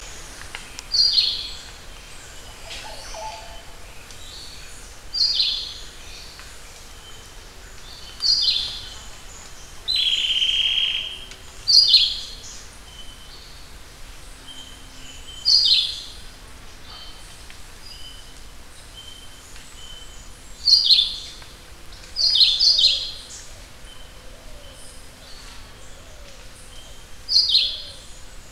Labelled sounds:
Lesser Greenlet (Pachysylvia decurtata)
- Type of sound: song
- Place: La Jungla, Los Tuxtlas, Vera Cruz, Mexico
- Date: 2003-04-06 12:30
- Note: ID certainty 100%. (Archiv. tape 161 side B track 10 seq. C)